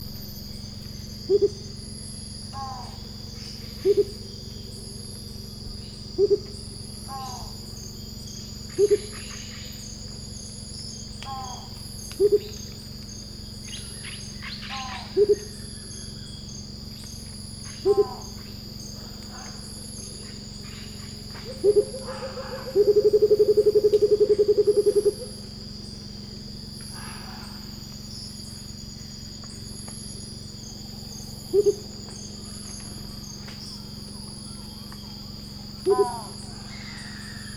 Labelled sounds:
Rufous Motmot (Baryphthengus martii)
- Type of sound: song
- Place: Peru CICRA, Madre de Dios, PE, Bolivia
- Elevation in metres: 350
- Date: 2006-08-14 05:35